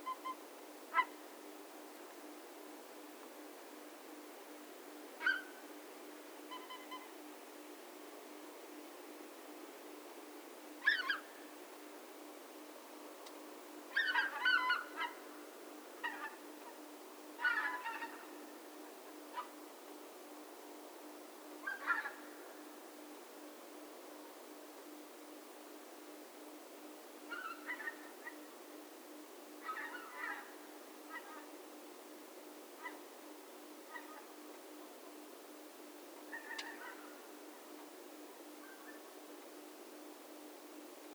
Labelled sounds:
Greater White-fronted Goose (Anser albifrons)